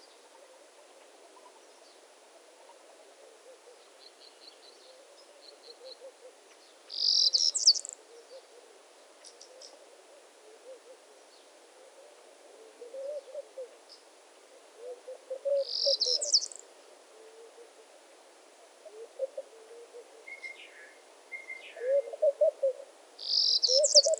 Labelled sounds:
Cinnamon-breasted Bunting (Emberiza tahapisi)
- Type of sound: call